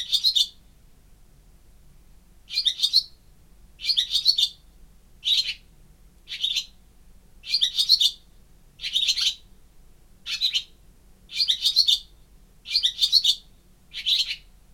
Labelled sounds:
Barn Swallow (Hirundo rustica)
- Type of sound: call